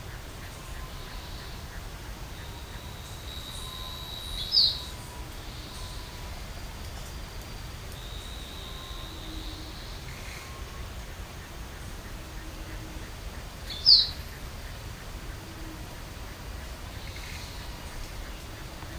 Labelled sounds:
Striolated Manakin (Machaeropterus striolatus)
- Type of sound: song
- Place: Mirador de las Tangaras, PNN Churumbelos Auka-Wasi, Colombia
- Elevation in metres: 850
- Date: 2017-02-12 08:30